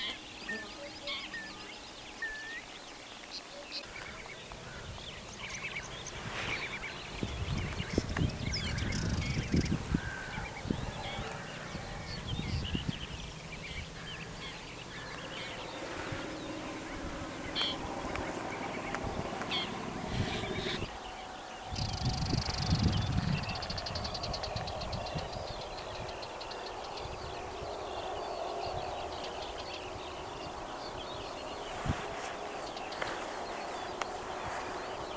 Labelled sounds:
Red-tailed Shrike (Lanius phoenicuroides)